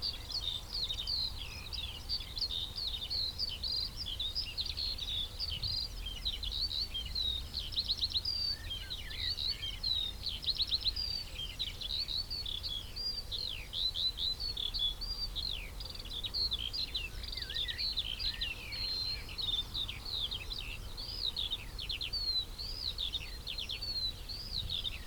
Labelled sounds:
Eurasian Skylark (Alauda arvensis)
- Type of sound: song